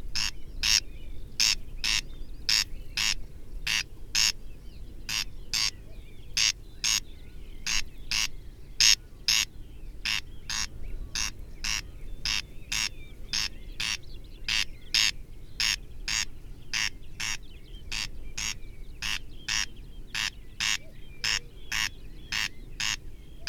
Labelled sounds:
Corn Crake (Crex crex)
- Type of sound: song